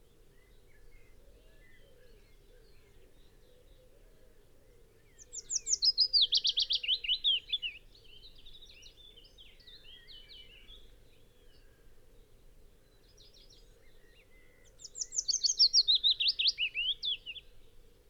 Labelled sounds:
Willow Warbler (Phylloscopus trochilus)
- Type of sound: song